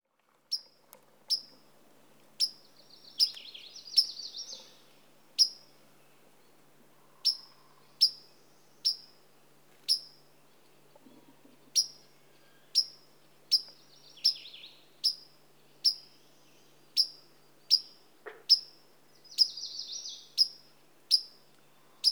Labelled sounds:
White-throated Sparrow (Zonotrichia albicollis)
- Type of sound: call
- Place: Greenvale Road, N-S, 1, Souris, Prince Edward Island, Canada
- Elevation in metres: 20
- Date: 2023-07-15 06:32